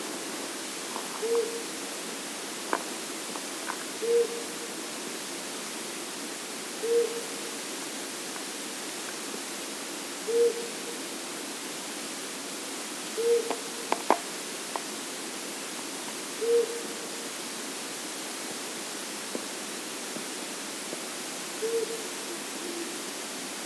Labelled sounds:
Flammulated Owl (Psiloscops flammeolus)
- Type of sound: call